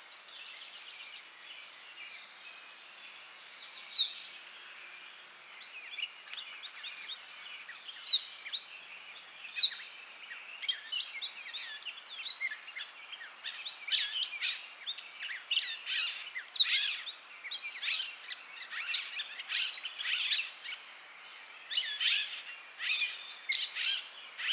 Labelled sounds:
Grey Catbird (Dumetella carolinensis)
- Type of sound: song